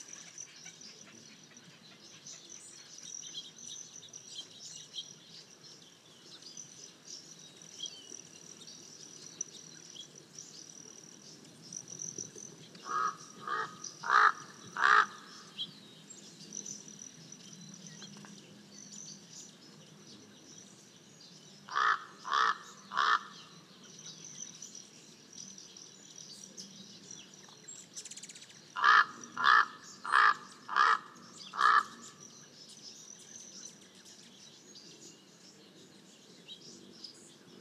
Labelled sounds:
Northern Raven (Corvus corax)
- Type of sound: call